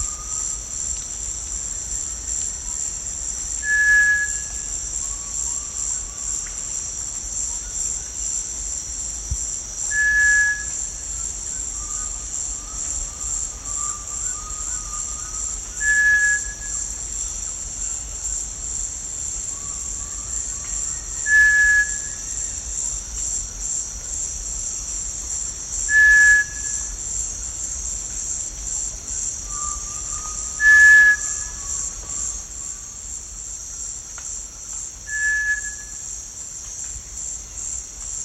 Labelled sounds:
Cinereous Tinamou (Crypturellus cinereus)
- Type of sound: song